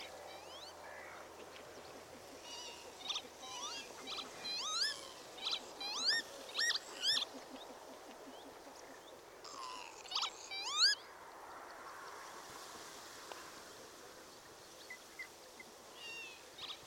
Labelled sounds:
Northern Lapwing (Vanellus vanellus)
- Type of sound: song
- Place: Arrondissement des Sables-d'Olonne (near Notre-Dame-de-Monts), Vendée, Pays de la Loire, le Rouillon, France
- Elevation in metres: 0
- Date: 2021-04-06 20:05